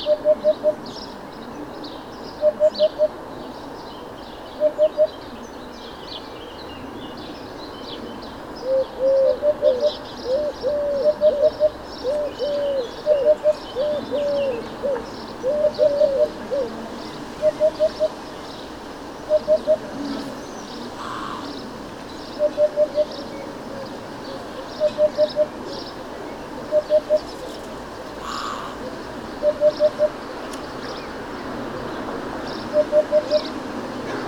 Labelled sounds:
Eurasian Hoopoe (Upupa epops)
- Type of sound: song